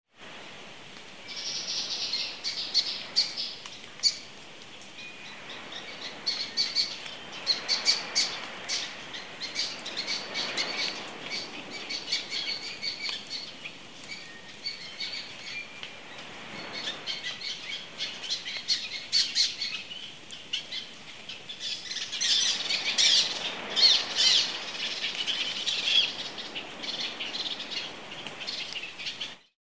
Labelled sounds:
Pipipi (Mohoua novaeseelandiae)
- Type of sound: call
- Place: Ulva Island, New Zealand
- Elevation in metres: 50
- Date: 2018-07-03 14:00
- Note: Multiple birds. Extracted from soundscape (unattended recorder). I did see several canopy-feeding flocks moving through nearby, so this was clearly one of them